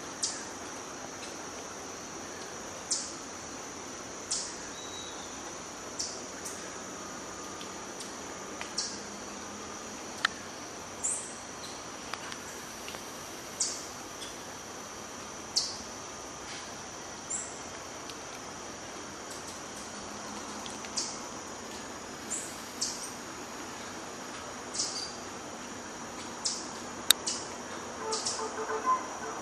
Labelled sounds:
Paradise Tanager (Tangara chilensis)